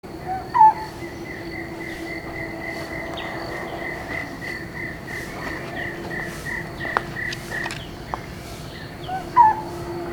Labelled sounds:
Large Hawk-Cuckoo (Hierococcyx sparverioides)
- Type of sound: call
- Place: Ta Nung Valley, Da Lat, Vietnam
- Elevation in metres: 1200
- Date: 2015-12-27 09:00